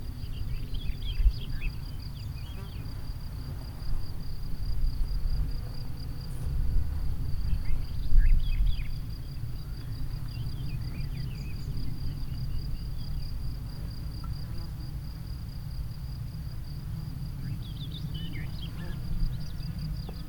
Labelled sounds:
Barred Warbler (Curruca nisoria)
- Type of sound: song, subsong
- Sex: male
- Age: adult
- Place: Caprino Veronese, Province of Verona, Veneto, Italy
- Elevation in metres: 1300
- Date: 2023-06-18 10:30